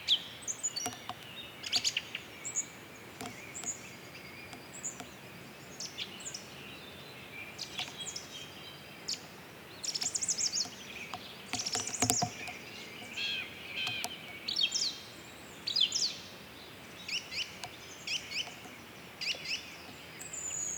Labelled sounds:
Song Thrush (Turdus philomelos)
- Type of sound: song